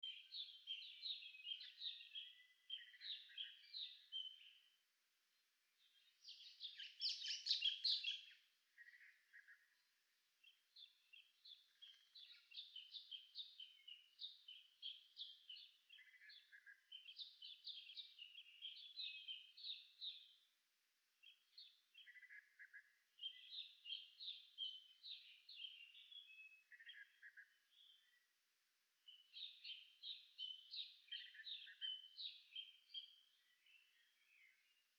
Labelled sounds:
Black Bulbul (Hypsipetes leucocephalus)
- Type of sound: call
- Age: adult
- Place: Hang Zhou Shi, Zhe Jiang Sheng, China
- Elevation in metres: 1000
- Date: 2023-05-03 07:11